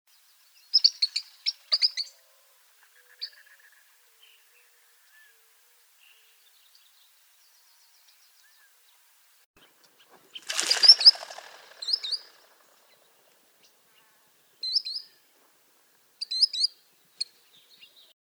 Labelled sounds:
Solitary Sandpiper (Tringa solitaria)
- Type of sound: call
- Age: adult
- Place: San Simon Cienega, Cochise County, Arizona, United States
- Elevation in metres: 1100
- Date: 2020-04-19 07:46
- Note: hard chit calls jumping up from a small resaca in the riparian; interval altered at 0:10; two birds present